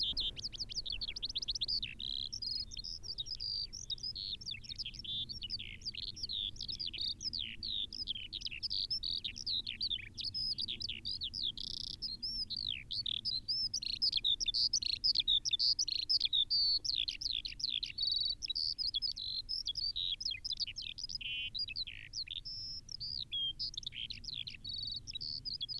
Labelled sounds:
Eurasian Skylark (Alauda arvensis)
- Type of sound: song
- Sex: male
- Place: Ryedale District (near Helperthorpe), North Yorkshire, England, United Kingdom
- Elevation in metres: 90
- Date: 2015-05-15 06:32